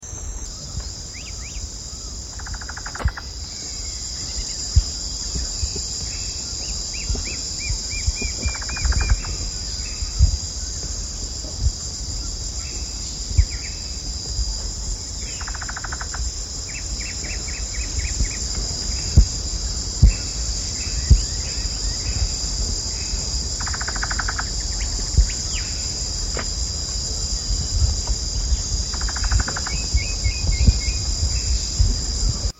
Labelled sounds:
Blue-crowned Trogon (Trogon curucui)
- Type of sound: song
- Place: Tiputini Biodiversity Station, Napo, Ecuador
- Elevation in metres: 240
- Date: 1999-08-11 09:00